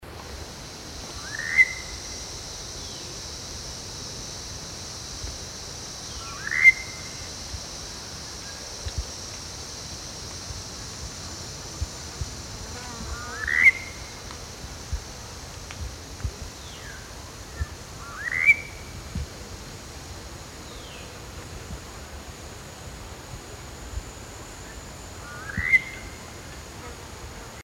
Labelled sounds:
Long-tailed Myna (Mino kreffti)
- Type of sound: call
- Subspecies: kreffti
- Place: Mt Austen, Guadalcanal, Solomon Islands
- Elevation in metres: 360
- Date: 2006-12-10 08:05